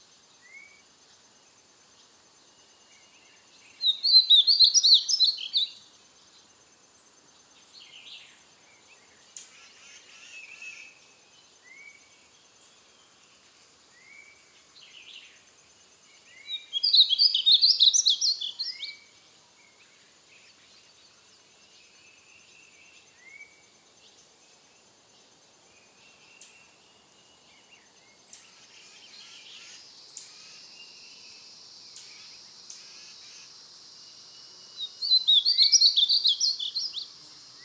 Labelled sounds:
Painted Bunting (Passerina ciris)
- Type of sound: song